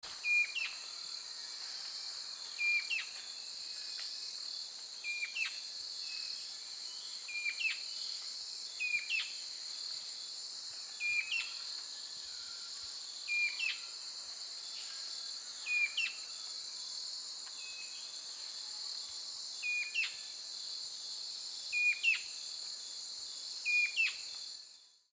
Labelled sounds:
Spix's Warbling Antbird (Hypocnemis striata)
- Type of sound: call
- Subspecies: implicata
- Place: Borba, Amazonas, Brazil
- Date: 2009-07-15